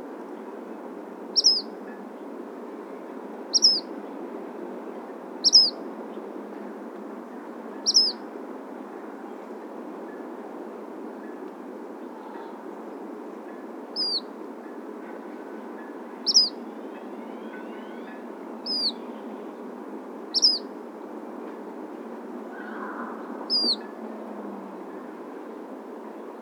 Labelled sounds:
Black Phoebe (Sayornis nigricans)
- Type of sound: song